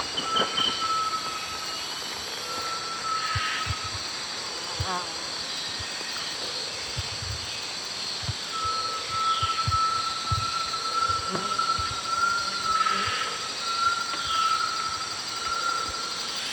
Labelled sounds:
Great Tinamou (Tinamus major)
- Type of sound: song
- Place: Gareno Lodge, Napo, Ecuador
- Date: 2006-02-17 17:30
- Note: ID certainty 100%. (Archiv. tape 193 side A track 11 seq. B)